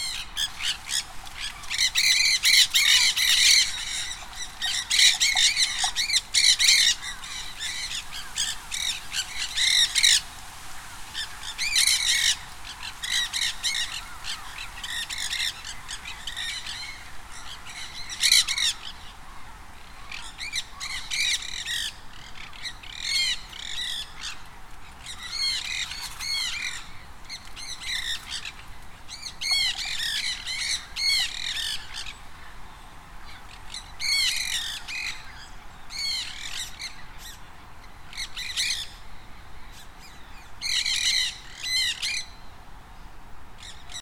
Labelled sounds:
Nanday Parakeet (Aratinga nenday)
- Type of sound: call